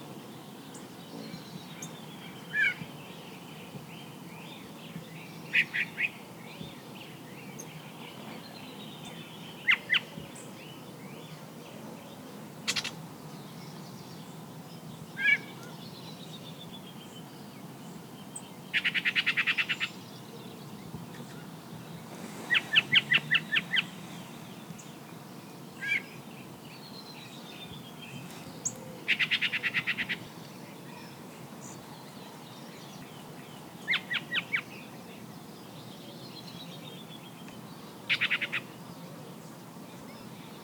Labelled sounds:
Yellow-breasted Chat (Icteria virens)
- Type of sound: song